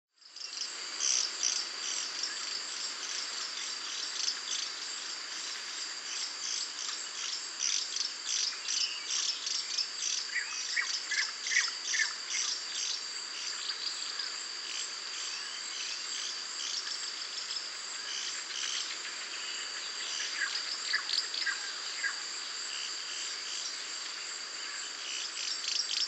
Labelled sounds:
White-crested Helmetshrike (Prionops plumatus)
- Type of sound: call
- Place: Lukusuzi NP, Eastern province, Zambia
- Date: 2017-12-07 17:45